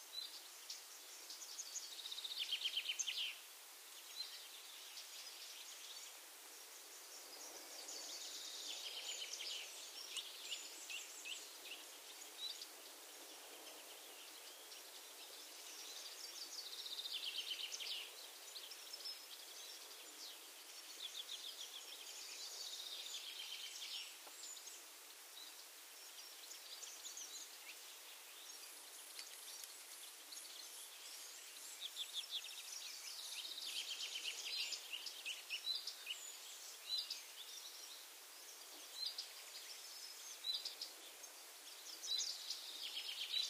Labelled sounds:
Common Redstart (Phoenicurus phoenicurus)